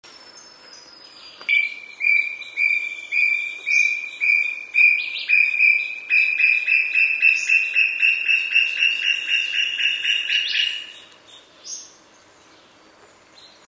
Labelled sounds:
Brown Tinamou (Crypturellus obsoletus)
- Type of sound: song
- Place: São Francisco de Paula, Brazil
- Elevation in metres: 850
- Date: 2002-11-27 07:17
- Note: sub-montane humid forest